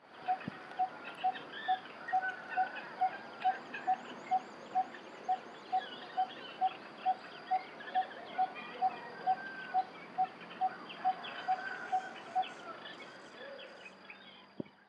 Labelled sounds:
Coppersmith Barbet (Psilopogon haemacephalus)
- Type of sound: song
- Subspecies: indicus
- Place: Nong Pen, Vientiane Prefecture, Laos
- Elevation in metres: 170
- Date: 2020-05-03 06:30